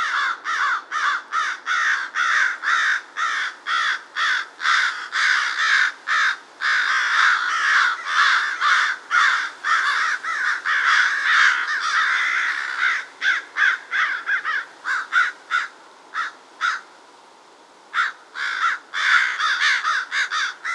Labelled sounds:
American Crow (Corvus brachyrhynchos)
- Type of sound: call